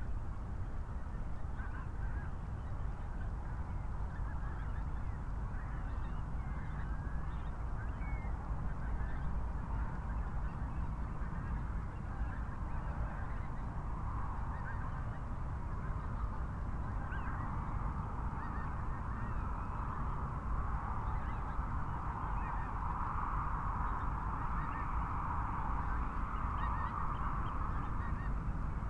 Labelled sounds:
Pink-footed Goose (Anser brachyrhynchus)